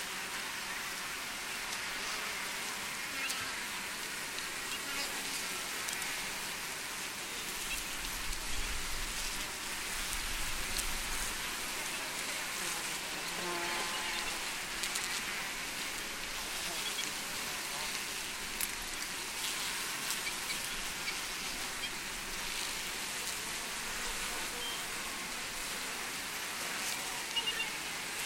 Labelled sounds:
Corsican Finch (Carduelis corsicana)
- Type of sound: call